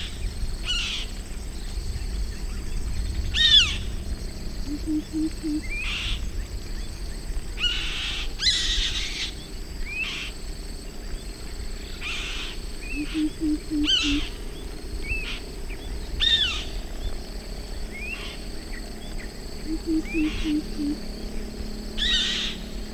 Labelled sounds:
Black-winged Kite (Elanus caeruleus)
- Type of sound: alarm call